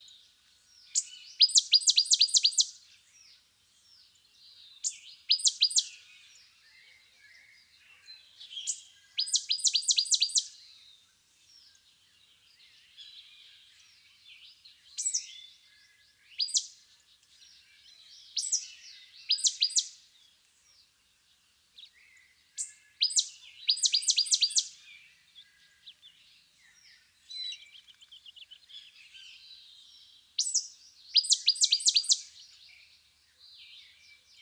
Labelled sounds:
Bridled Sparrow (Peucaea mystacalis)
- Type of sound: song
- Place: San Pablo Etla, San Pablo Etla, Oaxaca, Mexico
- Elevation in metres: 1700
- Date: 2023-05-16 06:32